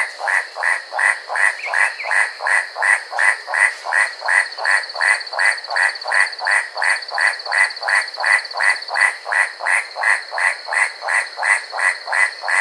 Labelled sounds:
White-striped Forest Rail (Rallicula leucospila)
- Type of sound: song